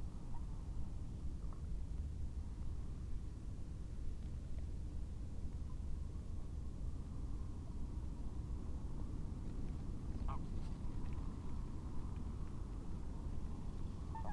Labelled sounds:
Common Toad (Bufo bufo)
- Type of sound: advertisement call